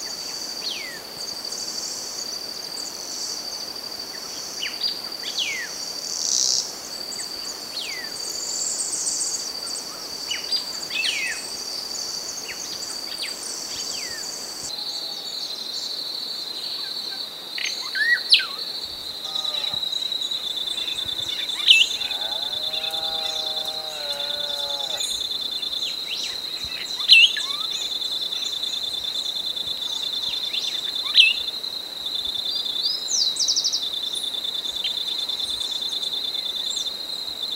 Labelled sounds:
Golden-winged Cacique (Cacicus chrysopterus)
- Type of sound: song